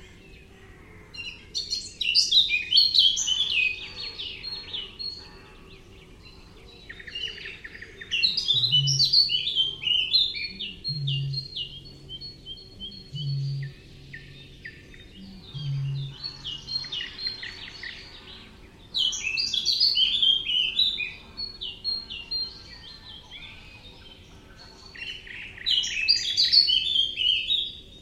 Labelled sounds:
Eurasian Blackcap (Sylvia atricapilla)
- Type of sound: song